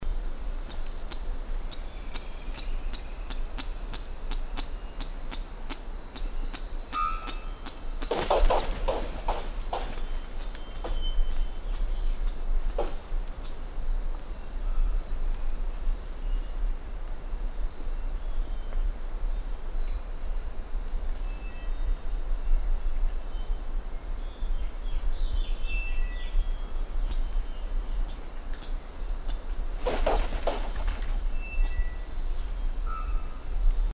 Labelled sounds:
Black Guan (Chamaepetes unicolor)
- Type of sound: call
- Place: Santa Elena Reserve, Guanacaste, Costa Rica
- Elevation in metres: 1700
- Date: 2013-05-28 13:50
- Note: disturbed bird